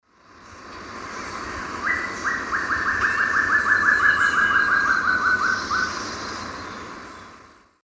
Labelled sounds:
Short-tailed Antthrush (Chamaeza campanisona)
- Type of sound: alarm call
- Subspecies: punctigula
- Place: Napo: 3 km NW Guagua Sumaco, Ecuador
- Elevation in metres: 1260
- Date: 2001-11-29